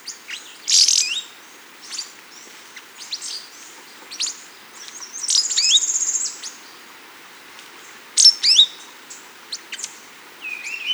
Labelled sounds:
Yellow-green Grosbeak (Caryothraustes canadensis)